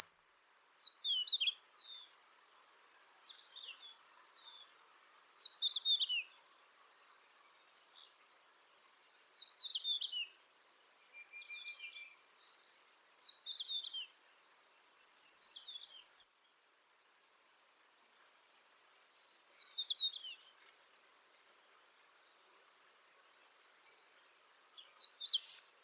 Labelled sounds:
Grey Bush Chat (Saxicola ferreus)
- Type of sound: song
- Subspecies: haringtoni
- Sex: male
- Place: Panzhihua, Sichuan, China
- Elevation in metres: 1200
- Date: 2001-03-12 13:00
- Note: Degraded evergreen broadleaf shrubland. Location approximate (near Er Tan Reservoir). Normalised, NR, 12dB HP at 1500Hz